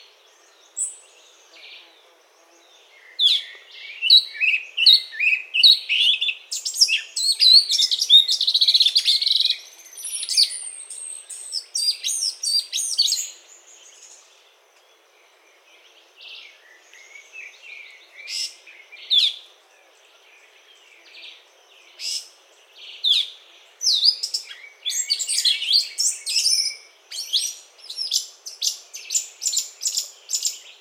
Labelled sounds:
Yellow-legged Thrush (Turdus flavipes)
- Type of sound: song